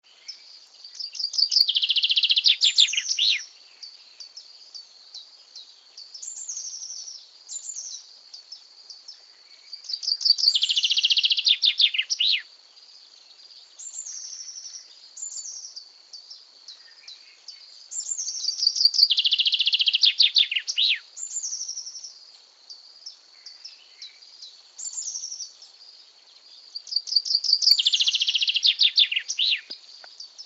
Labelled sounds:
Common Chaffinch (Fringilla coelebs)
- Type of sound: song
- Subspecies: coelebs
- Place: Domaine du Rey, Lignairolles, France
- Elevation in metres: 225
- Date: 2008-05-16